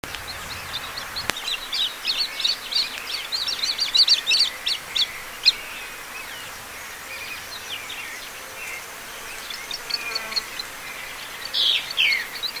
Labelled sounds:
Biscutate Swift (Streptoprocne biscutata)
- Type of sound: flight call
- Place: Chapada Diamantina. Lençóis/Capão trail, Brazil
- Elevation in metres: 1000
- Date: 2001-11-24 07:02
- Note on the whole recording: calls by distant flock, high up, wheeling around